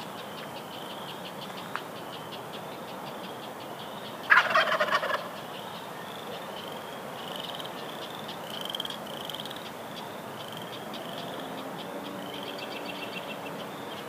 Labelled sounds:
Wild Turkey (Meleagris gallopavo)
- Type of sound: call